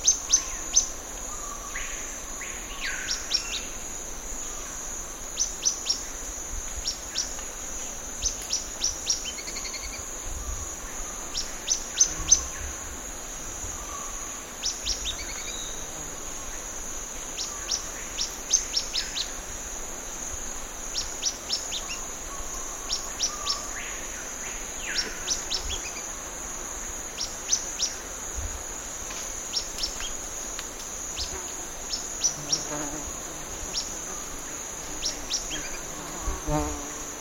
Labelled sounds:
Plain Xenops (Xenops minutus)
- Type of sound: song